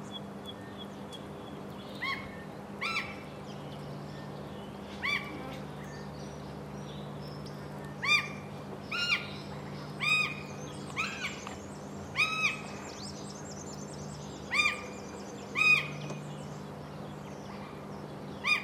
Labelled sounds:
Long-crested Eagle (Lophaetus occipitalis)
- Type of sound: call
- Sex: female, male
- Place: Grahamstown, Western District, Eastern Cape, South Africa
- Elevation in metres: 420
- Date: 2018-10-14 10:30
- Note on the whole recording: A pair seen calling from a tall tree overlooking a river in springtime. A few minutes later they moved to another tree and mated